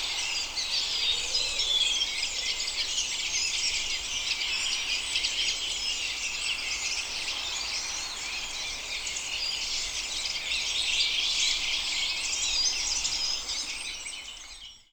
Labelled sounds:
Redwing (Turdus iliacus)
- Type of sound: call